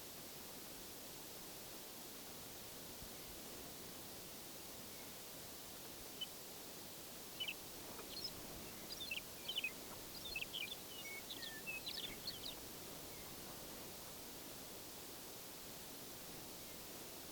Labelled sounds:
Thick-billed Longspur (Rhynchophanes mccownii)
- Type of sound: call, song
- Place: Kevin Rim, Toole County, Montana, United States
- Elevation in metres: 1200
- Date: 2017-04-23 14:54